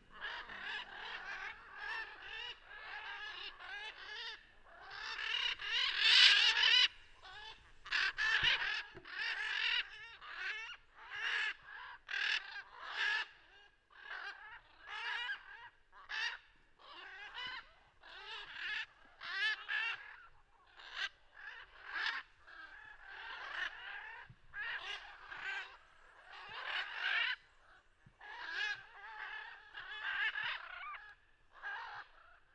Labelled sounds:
Military Macaw (Ara militaris)